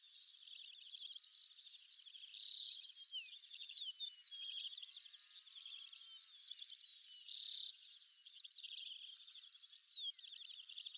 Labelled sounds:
Grasshopper Sparrow (Ammodramus savannarum)
- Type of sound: song